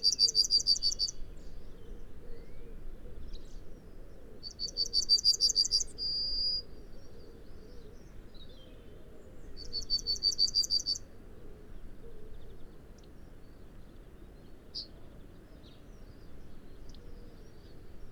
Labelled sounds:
Yellowhammer (Emberiza citrinella)
- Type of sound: song